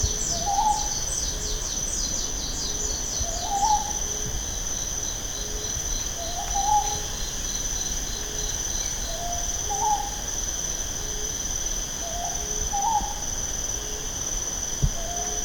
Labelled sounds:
Ryukyu Scops Owl (Otus elegans)
- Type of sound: call, duet
- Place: Orchid Island, Taiwan
- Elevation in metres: 60
- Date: 2020-04-17 17:30